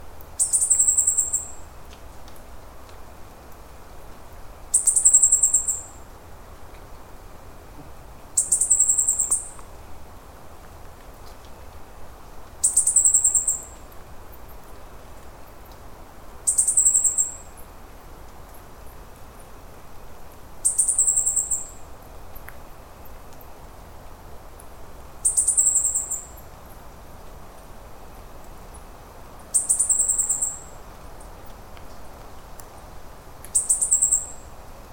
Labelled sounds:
Red-headed Tanager (Piranga erythrocephala)
- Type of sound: call
- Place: Concordia Municipality, Sinaloa, Mexico
- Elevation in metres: 2200
- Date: 2019-09-28 18:30
- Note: Amplified